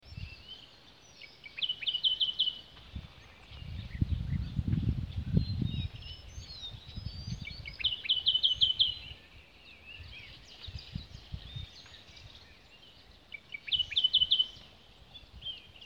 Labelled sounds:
African Yellow Warbler (Iduna natalensis)
- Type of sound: song
- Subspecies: massaica
- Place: Kapenguria Road, Lower Kabete, Nairobi, Kenya
- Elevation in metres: 1800
- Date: 2020-03-12 12:30